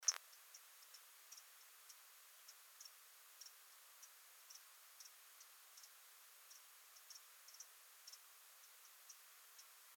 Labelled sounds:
Yellow-streaked Warbler (Phylloscopus armandii)
- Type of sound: call
- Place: Myanmar near Bagan (within 10km), Myanmar
- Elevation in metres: 100
- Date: 2014-12-01 10:59